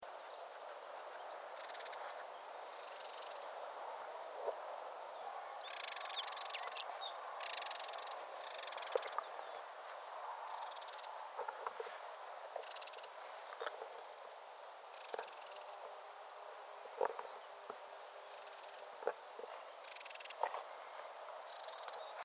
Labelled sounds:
Spectacled Warbler (Curruca conspicillata)
- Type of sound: call
- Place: Cortes do Meio, Covilhã, Castelo Branco, Portugal
- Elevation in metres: 1600
- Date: 2014-05-18 10:00